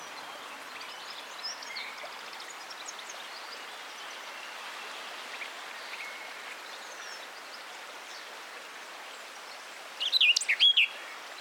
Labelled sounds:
Eurasian Blackcap (Sylvia atricapilla)
- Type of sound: call, song
- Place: Inch, County Cork, Ireland
- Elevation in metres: 20
- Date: 2018-05-25 12:48
- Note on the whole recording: Burst of slightly less melodic song than usual at close range, followed by a few tac calls, then presumably the same bird singing at greater distance having flown. High pass filter applied below 2kHz, noise of running water in a nearby stream can still be made out